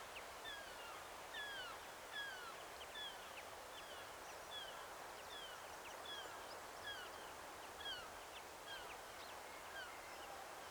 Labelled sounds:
European Herring Gull (Larus argentatus)
- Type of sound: flight call
- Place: Armorique Natural Regional Park (near Ouessant), Finistère, Bretagne, France
- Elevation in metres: 30
- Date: 2018-11-02 09:00